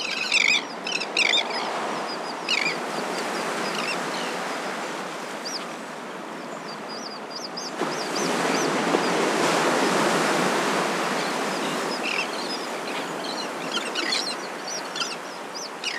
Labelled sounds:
Elegant Tern (Thalasseus elegans)
- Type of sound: call